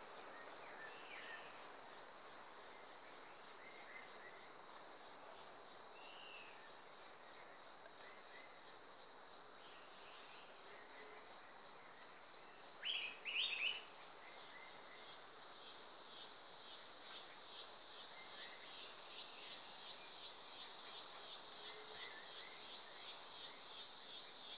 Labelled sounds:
Araripe Manakin (Antilophia bokermanni)
- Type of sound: song